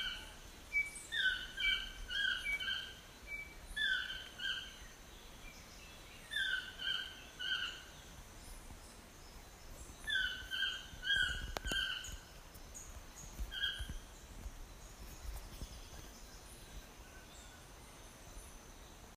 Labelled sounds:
Yellow-throated Toucan (Ramphastos ambiguus)
- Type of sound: call